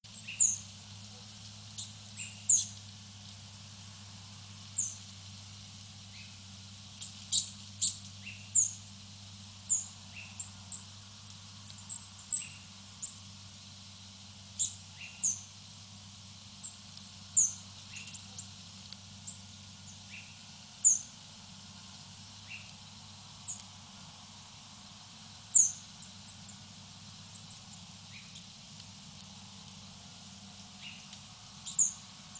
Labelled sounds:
Brassy-breasted Tanager (Tangara desmaresti)
- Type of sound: song
- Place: Sitio Tomio, Salete, Santa Catarina State, Brazil
- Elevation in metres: 460
- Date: 2011-07-06 14:08